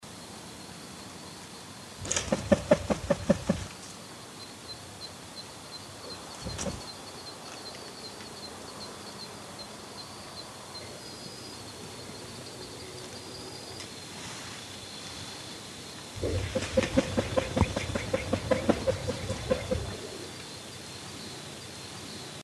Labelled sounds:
Black Vulture (Coragyps atratus)
- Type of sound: call, wing sounds
- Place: Guacuri, Itupeva, São Paulo, Brazil
- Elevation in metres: 800
- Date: 2019-07-08 18:15